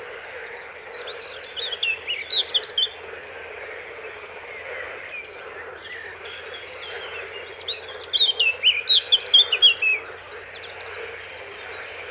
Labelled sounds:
Eurasian Blackcap (Sylvia atricapilla)
- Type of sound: song
- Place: Alter Flugplatz in Frankfurt-Bonames (near Frankfurt am Main), Darmstadt, Hessen, Germany
- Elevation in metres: 100
- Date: 2021-05-13 09:00